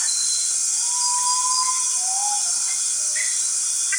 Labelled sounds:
Common Potoo (Nyctibius griseus)
- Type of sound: song
- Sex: male, uncertain
- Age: adult
- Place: Sacha Lodge, Rio Napo, Orellana, Ecuador
- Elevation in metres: 240
- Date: 2022-02-02 16:00
- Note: Tascam DR-05 'Audacity